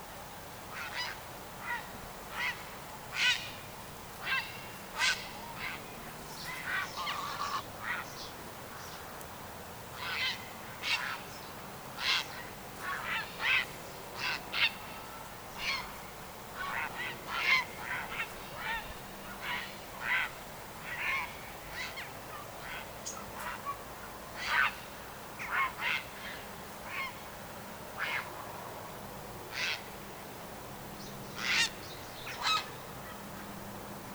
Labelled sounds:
Grey Heron (Ardea cinerea)
- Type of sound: flight call